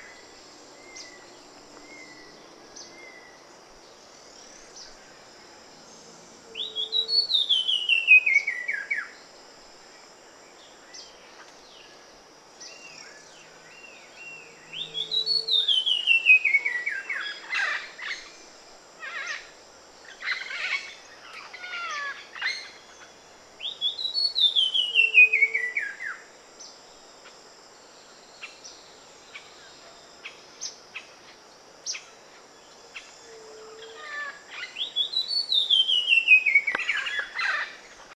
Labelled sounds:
Sumichrast's Wren (Hylorchilus sumichrasti)
- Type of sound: song